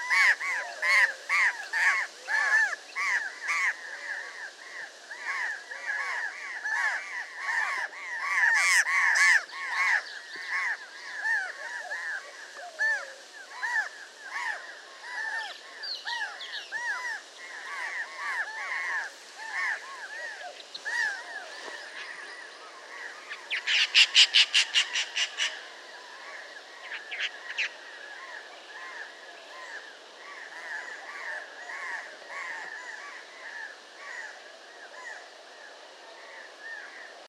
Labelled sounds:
Sinaloa Crow (Corvus sinaloae)
- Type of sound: call